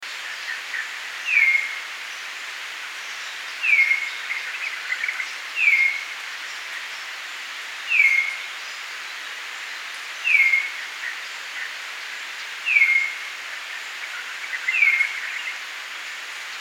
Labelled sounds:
Thyolo Alethe (Chamaetylas choloensis)
- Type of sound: song
- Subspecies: choloensis
- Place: Ruo Gorge, Mt Mulanje, Southern Region, Malawi
- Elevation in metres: 1100
- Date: 2015-12-10 14:25